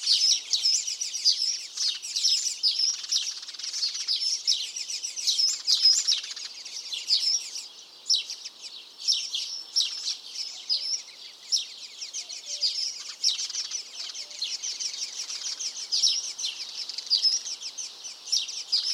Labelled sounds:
Spanish Sparrow (Passer hispaniolensis)